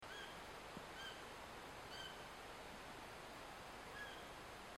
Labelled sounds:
Silver-crowned Friarbird (Philemon argenticeps)
- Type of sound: call
- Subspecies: argenticeps
- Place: Kakadu, West Arnhem Shire, Northern Territory, Australia
- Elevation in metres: 50
- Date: 2017-04-11 16:00
- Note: A bird making a single-note call